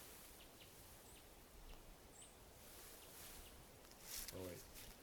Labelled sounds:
Red Crossbill (Loxia curvirostra)
- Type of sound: call
- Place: Talladega National Forest, FS Rd. 500 at the Pinhoti Trail parking lot, Cleburne County, Alabama, United States
- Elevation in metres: 360
- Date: 2013-12-12 11:00
- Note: Appalachian Type I